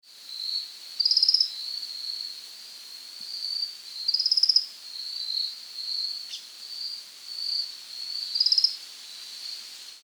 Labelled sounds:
Black Cuckooshrike (Campephaga flava)
- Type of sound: song
- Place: Kasanka National Park, Zambia
- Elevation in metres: 1200
- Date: 2020-03-05